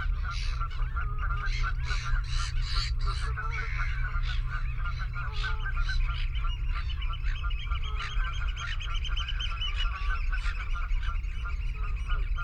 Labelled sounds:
Black-headed Gull (Chroicocephalus ridibundus)
- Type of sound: call